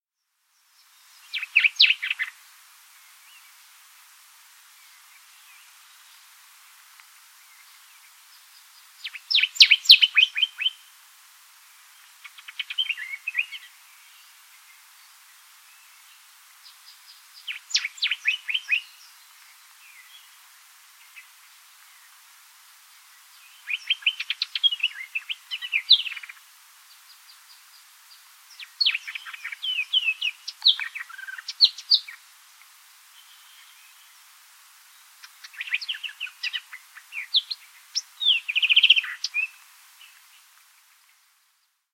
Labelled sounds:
Layard's Warbler (Curruca layardi)
- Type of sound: song
- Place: Willowmore, Western District, Eastern Cape, South Africa
- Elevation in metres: 1000
- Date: 2017-09-15 06:46